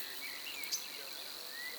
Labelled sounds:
Savi's Warbler (Locustella luscinioides)
- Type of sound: call, flight call
- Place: Gif-sur-Yvette, Essonne, Île-de-France, France
- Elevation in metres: 70
- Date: 2020-05-27 21:30